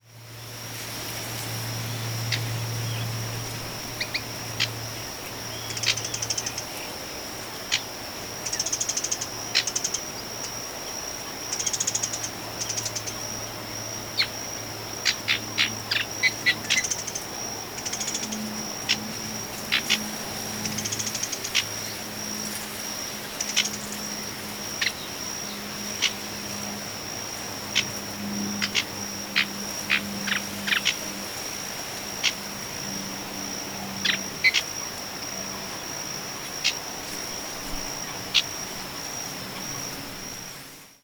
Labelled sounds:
Great Reed Warbler (Acrocephalus arundinaceus)
- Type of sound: call
- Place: Marjal dels Moros (Sagunt), Valencia, Comunidad Valenciana, Spain
- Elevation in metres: 0
- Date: 2020-06-17 21:24